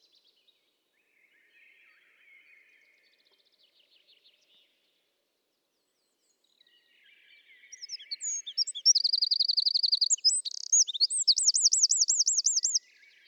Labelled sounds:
Eurasian Wren (Troglodytes troglodytes)
- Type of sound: song